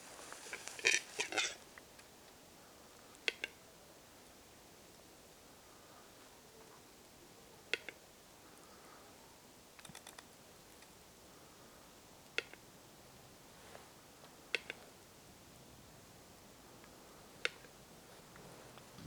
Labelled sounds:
Western Capercaillie (Tetrao urogallus)
- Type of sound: song
- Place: Bellefontaine, Jura, Bourgogne-Franche-Comté, France
- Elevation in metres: 1200
- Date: 2020-12-27 10:00